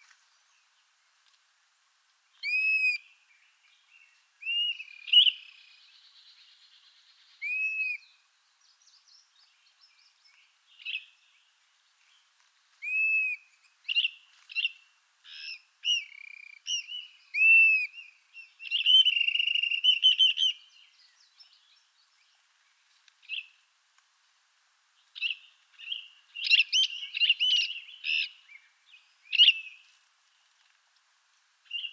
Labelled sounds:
Dusky-capped Flycatcher (Myiarchus tuberculifer)